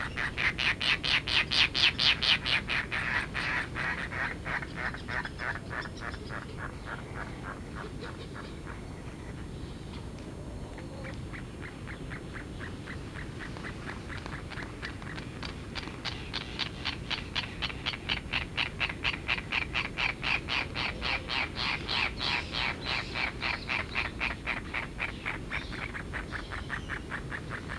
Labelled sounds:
White Tern (Gygis alba)
- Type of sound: call
- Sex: female, male
- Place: Sand Island, Midway Atoll, United States
- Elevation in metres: 10
- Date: 1997-12-25
- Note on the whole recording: White tern soundscape ... unfiltered ... parabolic ... pair calling